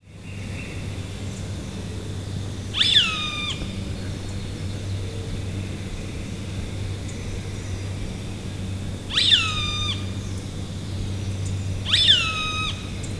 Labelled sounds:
Roadside Hawk (Rupornis magnirostris)
- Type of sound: call
- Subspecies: magniplumis
- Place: Floresta Estadual Edmundo Navarro de Andrade (FEENA), Rio Claro, São Paulo, Brazil
- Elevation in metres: 650
- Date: 2019-10-01 06:30